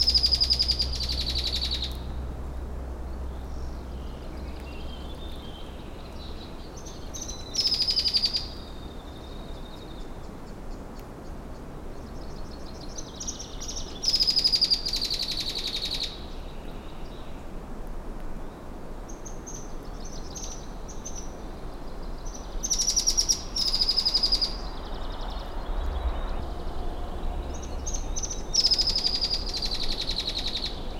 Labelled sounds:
Yellowhead (Mohoua ochrocephala)
- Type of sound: song